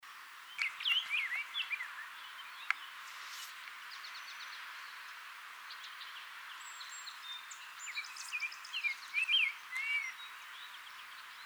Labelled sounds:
Rose-breasted Grosbeak (Pheucticus ludovicianus)
- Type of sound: song
- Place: Paint Creek Trail--Adams to Kern, Oakland County, Michigan, United States
- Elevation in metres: 280
- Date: 2016-05-10 08:00